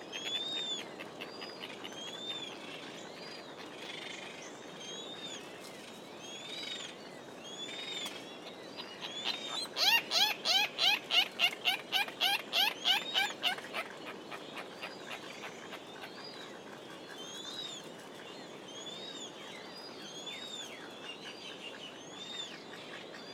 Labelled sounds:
White Tern (Gygis alba)
- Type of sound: call